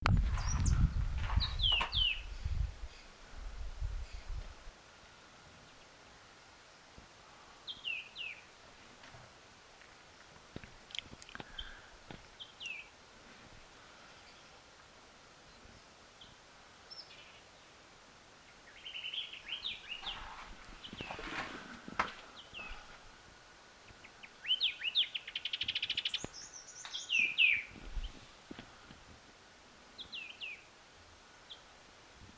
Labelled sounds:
Grey Tit (Melaniparus afer)
- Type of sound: call
- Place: Bankfontein campsite, Luckhof, Free State, South Africa
- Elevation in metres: 1200
- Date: 2018-05-09 15:30